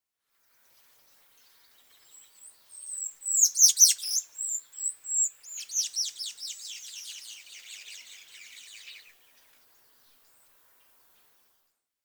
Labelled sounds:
California Towhee (Melozone crissalis)
- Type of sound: call
- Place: Monument Rd and nearby trails, Tijuana River Valley, San Diego, California, United States
- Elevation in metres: 10
- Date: 2022-02-06 07:19